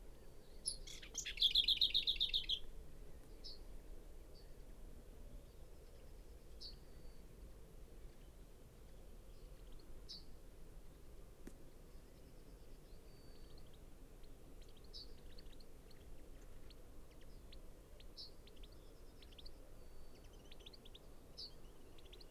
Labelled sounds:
Lesser Whitethroat (Curruca curruca)
- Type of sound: song
- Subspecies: curruca
- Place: Ryedale District (near Helperthorpe), North Yorkshire, England, United Kingdom
- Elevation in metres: 110
- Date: 2022-04-28 06:18